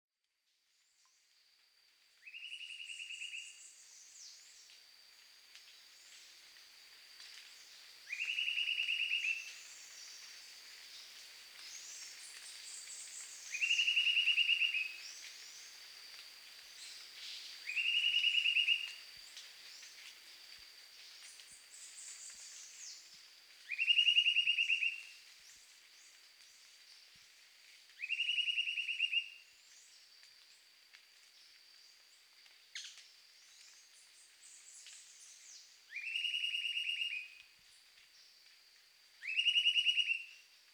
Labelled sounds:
Grey-hooded Attila (Attila rufus)
- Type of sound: alarm call
- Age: adult
- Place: APA Alto Iguaçu, ReBio Tinguá, Xerém, Duque de Caxias, RJ, Brazil
- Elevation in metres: 60
- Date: 2020-11-06 06:19